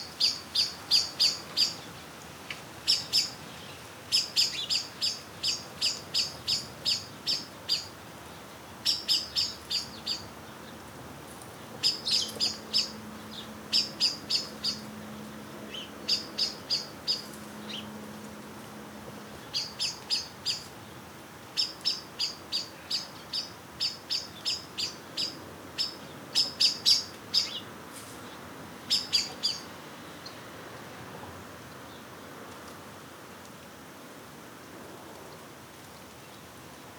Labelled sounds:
Common Blackbird (Turdus merula)
- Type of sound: alarm call
- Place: Santiago (near Tavira), Tavira, Faro, Portugal
- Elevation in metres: 10
- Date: 2019-09-17 11:17